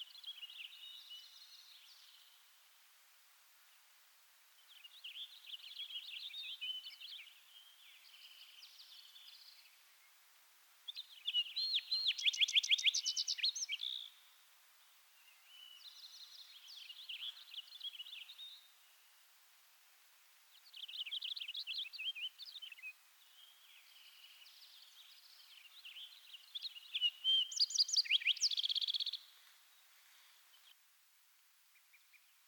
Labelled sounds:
Thick-billed Fox Sparrow (Passerella megarhyncha)
- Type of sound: song